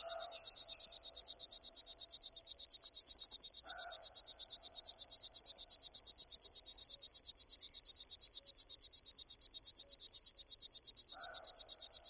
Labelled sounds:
River Warbler (Locustella fluviatilis)
- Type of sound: song